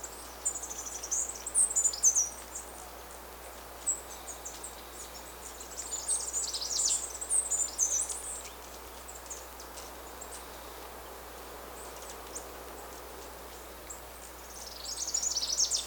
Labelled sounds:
Citrine Warbler (Myiothlypis luteoviridis)
- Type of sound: song